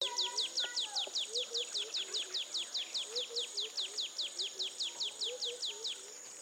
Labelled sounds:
Red-winged Prinia (Prinia erythroptera)
- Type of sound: song
- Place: Abrafo Forest, Ghana
- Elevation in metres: 170
- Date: 2022-12-31 07:00